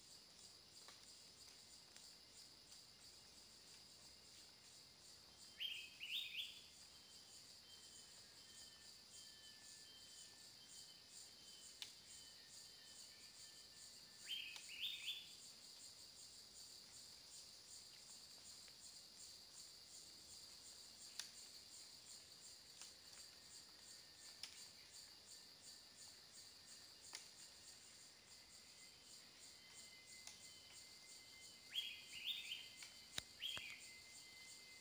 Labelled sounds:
Araripe Manakin (Antilophia bokermanni)
- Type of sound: song